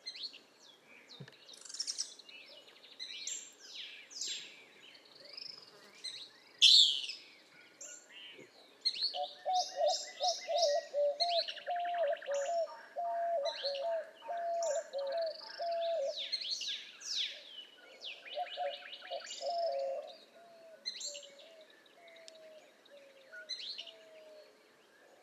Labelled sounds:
Thick-billed Kingbird (Tyrannus crassirostris)
- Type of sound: call